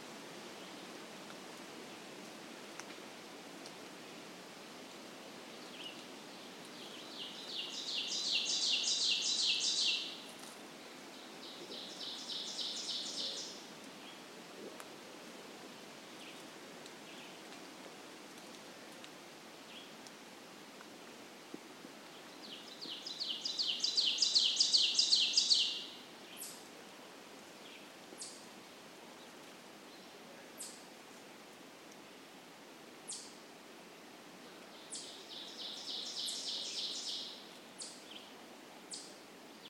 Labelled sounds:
Ovenbird (Seiurus aurocapilla)